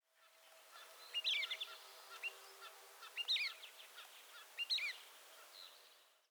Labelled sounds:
Woodlark (Lullula arborea)
- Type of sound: flight call
- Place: Gmina Narewka (near Siemianówka), Powiat hajnowski, Podlaskie, Poland
- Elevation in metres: 150
- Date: 2021-07-19 05:25